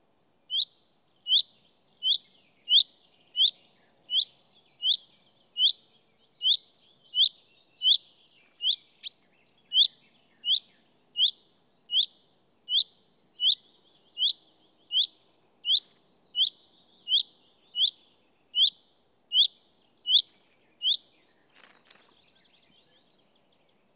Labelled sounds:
Common Chaffinch (Fringilla coelebs)
- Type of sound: call
- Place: Ärtsjöarna, Falun, Sweden
- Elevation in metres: 180
- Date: 2014-06-12 05:05
- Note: Two types of calls. The bird was moving around in a spruce close to the sea. Sunny and warm weather, no wind